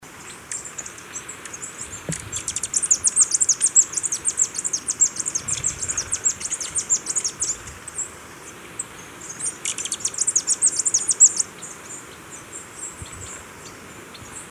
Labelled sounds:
Tyrian Metaltail (Metallura tyrianthina)
- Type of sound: song
- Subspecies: tyrianthina
- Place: Loja: above Jimbura, Ecuador
- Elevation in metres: 3000
- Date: 1992-11-11 14:05